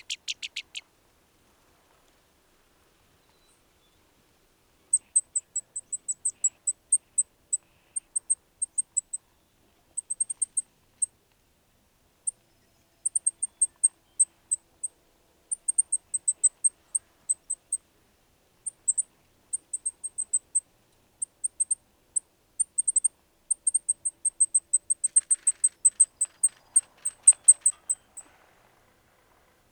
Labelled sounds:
Cassin's Sparrow (Peucaea cassinii)